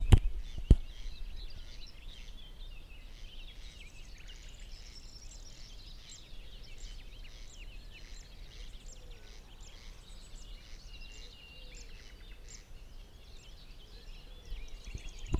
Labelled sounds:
Corn Crake (Crex crex)
- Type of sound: song
- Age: adult
- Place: Andryes, Yonne, Bourgogne-Franche-Comté, France
- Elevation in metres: 160
- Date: 2021-06-16 06:49